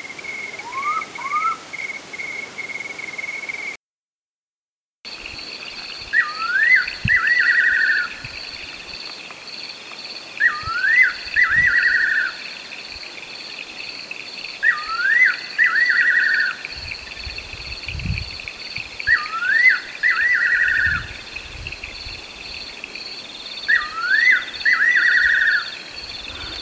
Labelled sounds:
Fiery-necked Nightjar (Caprimulgus pectoralis)